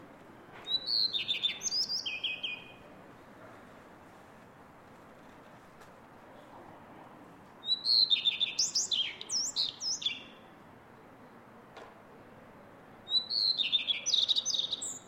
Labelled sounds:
Common Redstart (Phoenicurus phoenicurus)
- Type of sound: song
- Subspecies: phoenicurus
- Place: Montpellier, Hérault, Languedoc-Roussillon, France
- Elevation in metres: 50
- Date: 2019-04-27 12:30
- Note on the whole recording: Bird singing downtown, perched on top of a television antenna